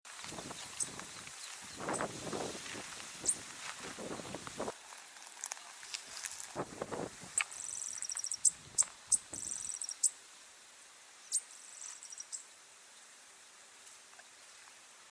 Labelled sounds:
Yellow-crowned Bishop (Euplectes afer)
- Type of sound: song
- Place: Salreu, Estarreja, Aveiro, Portugal
- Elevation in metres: 10
- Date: 2017-07-30 18:52